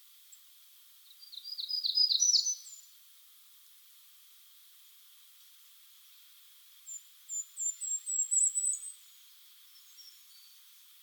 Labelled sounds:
Hermit Warbler (Setophaga occidentalis)